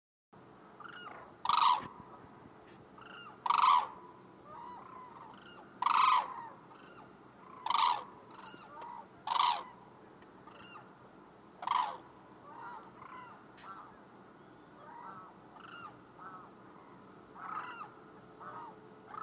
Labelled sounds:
Hooded Crane (Grus monacha)
- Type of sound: call
- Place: Sosan, Chungcheongnam-do, South Korea
- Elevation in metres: 0
- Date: 2021-03-08 08:00